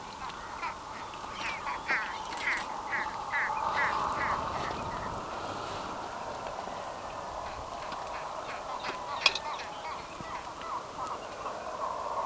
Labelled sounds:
Great Skua (Stercorarius skua)
- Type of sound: call
- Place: Eastern Region, Iceland
- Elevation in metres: 10
- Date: 2018-08-02 20:00